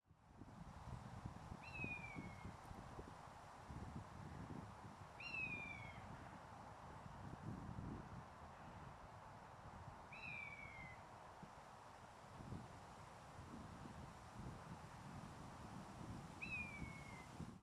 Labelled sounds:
Common Buzzard (Buteo buteo)
- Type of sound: call
- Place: Elsfield, Oxfordshire, England, United Kingdom
- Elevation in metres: 100
- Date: 2019-10-19 12:00
- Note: Comments: N/A Recording modifications: High-pass filter 6 dB, 1000 Hz. Modified using Audacity. Recorded using Huawei P30 Lite. Habitat (inc. vegetation and level): Field with surrounding tree stands. Behaviour: N/A. Sex (with ID cues): N/A. Weather and other conditions: Sunny morning. Comments on other birds: N/A